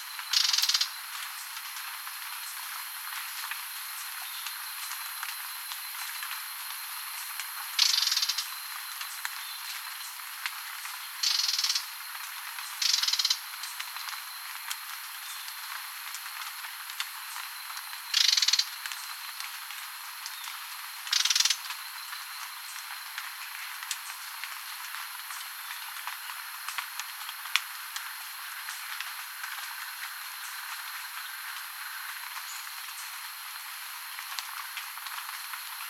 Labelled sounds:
White-breasted Wood Wren (Henicorhina leucosticta)
- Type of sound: call